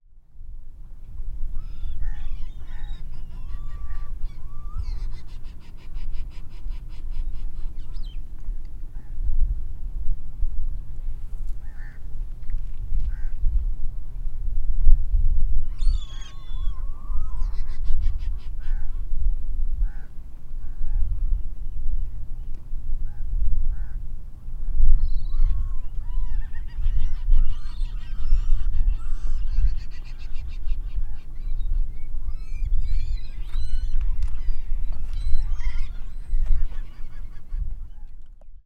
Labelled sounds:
White-eyed Gull (Ichthyaetus leucophthalmus)
- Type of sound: call
- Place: Jazan-North Corniche Park, Saudi Arabia
- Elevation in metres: 0
- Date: 2022-08-20 12:00
- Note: Laughing calls given erratically by birds in loafing, non-breeding flock of c100, all first-cycle and second-cycle individuals. High pass filter (2000Hz/12db) applied